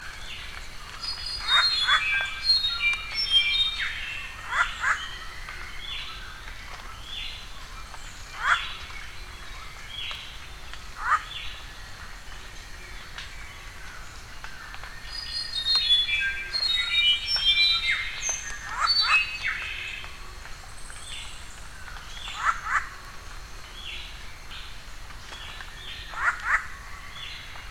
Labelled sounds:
Yellow-billed Cacique (Amblycercus holosericeus)
- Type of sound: call
- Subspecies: holosericeus
- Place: Valle Nacional road, Oaxaca, Mexico
- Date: 2003-04-16 08:15
- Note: ID certainty 100%. (Archiv. tape 168 side A track 14 seq. A)